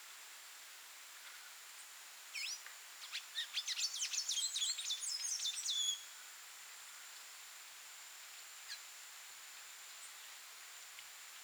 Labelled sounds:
Blue-grey Tanager (Thraupis episcopus)
- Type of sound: song, subsong
- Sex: female, male
- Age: adult
- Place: Gran Cruz, Federico Roman, Pando Department, Bolivia
- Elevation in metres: 140
- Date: 2022-10-10 14:30
- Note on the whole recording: in a tree on a claering close to the river Madeira